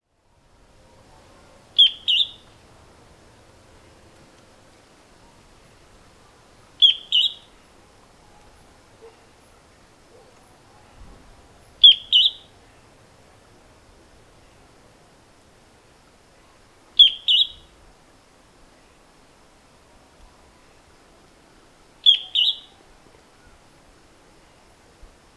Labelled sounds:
Ferruginous Antbird (Drymophila ferruginea)
- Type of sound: call, subsong
- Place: Santo André, Santo André, São Paulo, Brazil
- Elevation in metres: 900
- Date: 2021-04-25 08:30